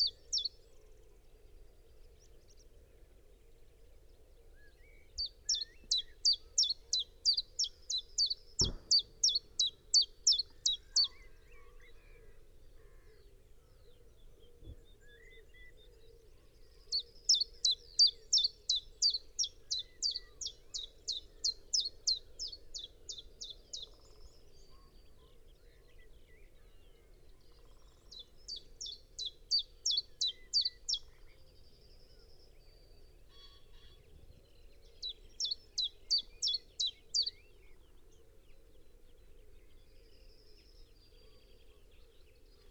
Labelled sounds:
Common Chiffchaff (Phylloscopus collybita)
- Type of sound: song